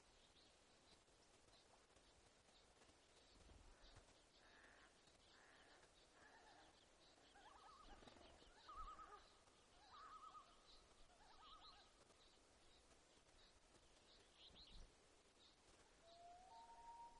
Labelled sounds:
Common Loon (Gavia immer)
- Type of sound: call
- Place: Nutuvukti Lake North, Alaska, United States
- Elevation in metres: 206
- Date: 2014-07-10